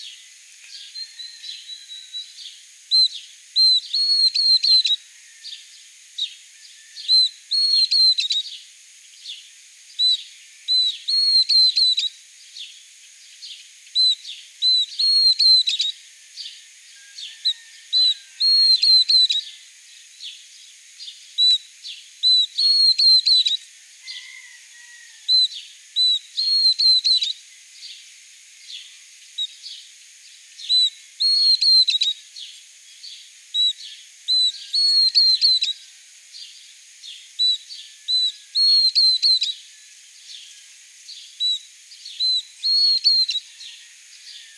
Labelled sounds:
Northern Beardless Tyrannulet (Camptostoma imberbe)
- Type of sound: song